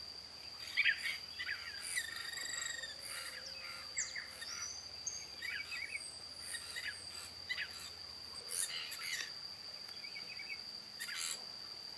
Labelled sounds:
Swainson's Flycatcher (Myiarchus swainsoni)
- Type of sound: call, song
- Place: Taquaral de Goiás, Taquaral de Goiás, Goiás, Brazil
- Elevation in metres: 750
- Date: 2022-11-15 6:38